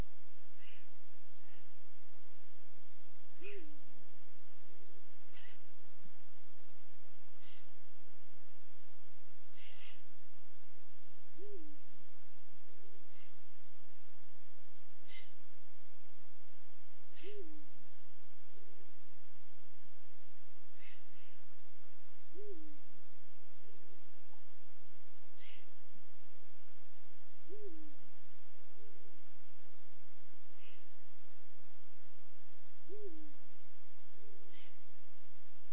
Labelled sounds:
Eurasian Eagle-Owl (Bubo bubo)
- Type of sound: begging call, call
- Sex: male
- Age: juvenile
- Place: Rødøy, Nordland, Norway
- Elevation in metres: 100
- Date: 2019-09-23 20:30
- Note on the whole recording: Brood of juveniles begging + male parent calling